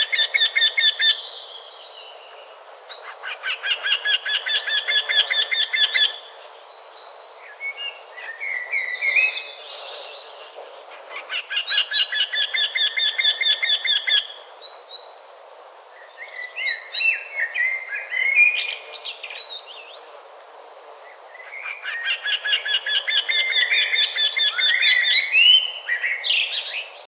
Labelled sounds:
Eurasian Wryneck (Jynx torquilla)
- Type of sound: song